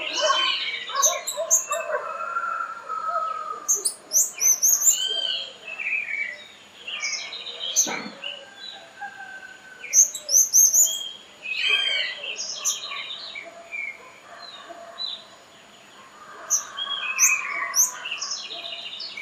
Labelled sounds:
Crowned Slaty Flycatcher (Griseotyrannus aurantioatrocristatus)
- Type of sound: song